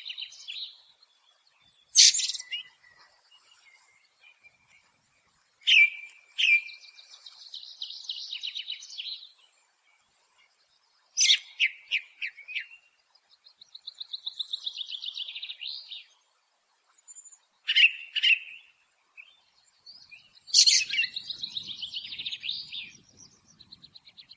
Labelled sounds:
Ring Ouzel (Turdus torquatus)
- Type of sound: song